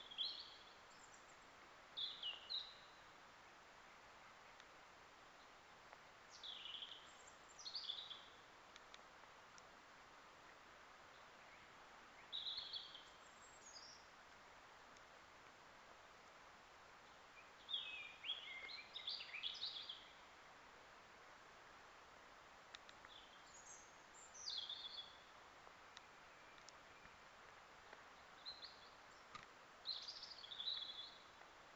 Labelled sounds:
European Robin (Erithacus rubecula)
- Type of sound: song